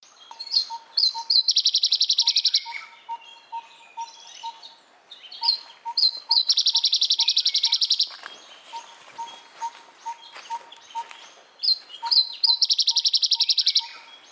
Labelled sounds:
Barratt's Warbler (Bradypterus barratti)
- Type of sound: song
- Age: adult
- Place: Mutare, Manicaland Province, Zimbabwe
- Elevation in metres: 1600
- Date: 2019-12-10 08:30
- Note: Bird seen and heard calling from undergrowth at the base of forest trees in a large garden in mid summer